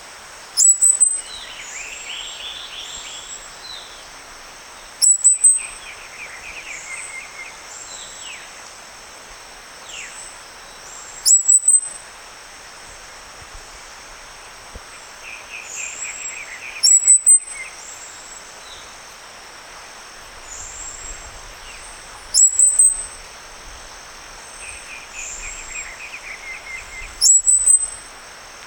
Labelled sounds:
Sula Hanging Parrot (Loriculus sclateri)
- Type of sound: call
- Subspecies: sclateri
- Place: North Taliabu, Kepulauan Sula, North Maluku, Indonesia
- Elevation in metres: 500
- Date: 2013-12-13 11:00